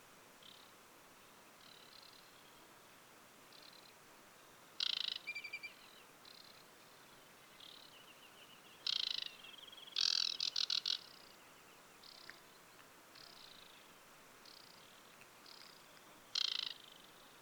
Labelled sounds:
Aquatic Warbler (Acrocephalus paludicola)
- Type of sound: song